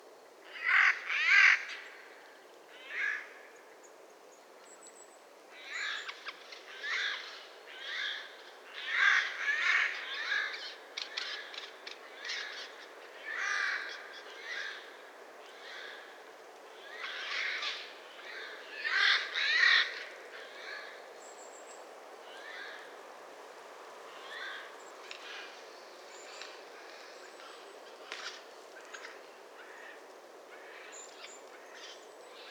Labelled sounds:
Eurasian Jay (Garrulus glandarius)
- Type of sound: call, imitation, song
- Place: Grande-Rivière Château, Jura, Bourgogne-Franche-Comté, France
- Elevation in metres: 1100
- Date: 2021-04-05 07:00